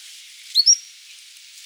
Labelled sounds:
Cordilleran Flycatcher (Empidonax occidentalis)
- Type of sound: call
- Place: Estes Park, Larimer County, Colorado, United States
- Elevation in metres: 2900
- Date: 2015-07-10 13:23